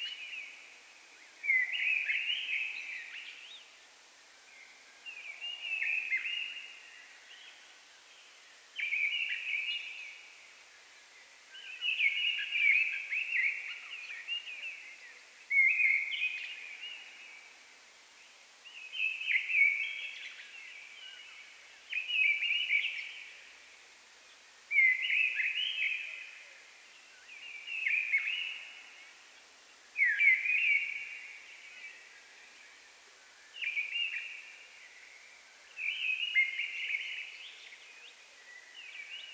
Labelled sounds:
Mistle Thrush (Turdus viscivorus)
- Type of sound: song